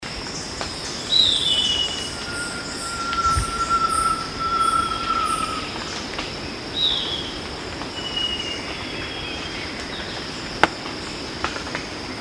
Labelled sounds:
Great Tinamou (Tinamus major)
- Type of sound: song
- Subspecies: peruvianus
- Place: Zamora-Chinchipe: 'Cabañas Yankuam' 2 km S Las Orchideas, Nangaritza Valley, Ecuador
- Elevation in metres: 900
- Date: 2007-04-07 06:22